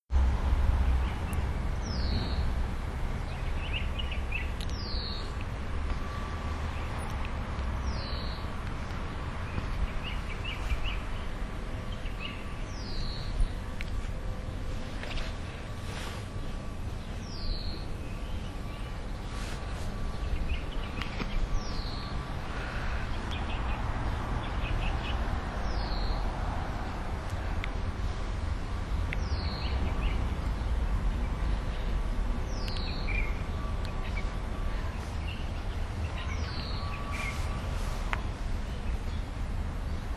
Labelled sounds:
European Greenfinch (Chloris chloris)
- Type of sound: call, song
- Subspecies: chlorotica
- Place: Herzliya Pituach, Israel
- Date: 2011-04-21 11:20